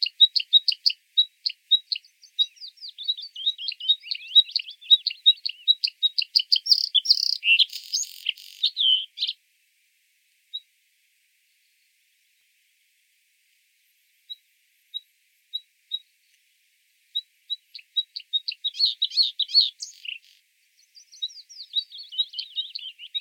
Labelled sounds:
Bluethroat (Luscinia svecica)
- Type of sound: song